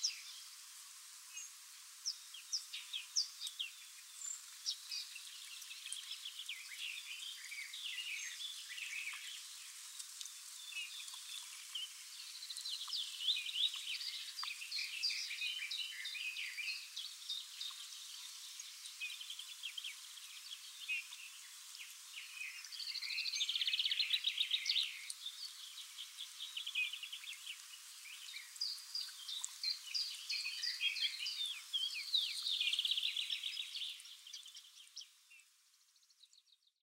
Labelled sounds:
Garden Warbler (Sylvia borin)
- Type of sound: song